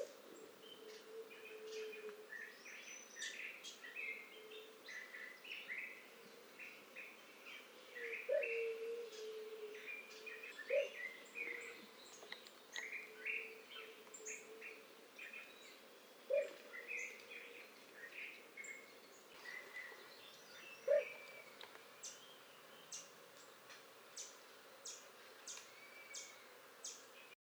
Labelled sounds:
Russet-crowned Motmot (Momotus mexicanus)
- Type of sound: call